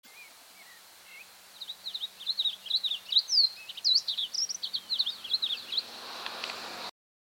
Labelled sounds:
Southern Yellowthroat (Geothlypis velata)
- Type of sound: song
- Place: Mucugê, Bahia, Brazil
- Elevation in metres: 1000
- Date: 2013-11-30 10:00